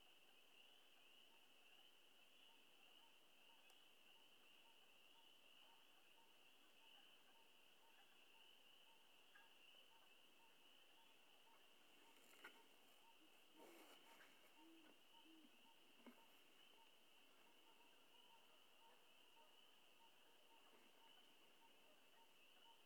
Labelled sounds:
Northern Saw-whet Owl (Aegolius acadicus)
- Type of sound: song